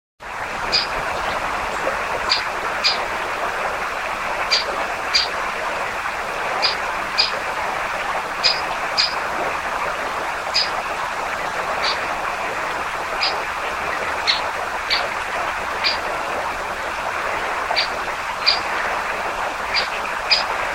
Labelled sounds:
Great Spotted Woodpecker (Dendrocopos major)
- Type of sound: call
- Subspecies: pinetorum
- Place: Zlatinata, Strelcha, Pazardzhik Province, Bulgaria
- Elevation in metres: 480
- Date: 2015-08-24 19:34